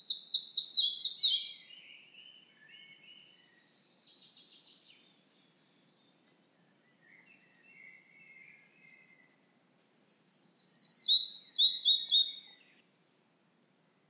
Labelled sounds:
Red-breasted Flycatcher (Ficedula parva)
- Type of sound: song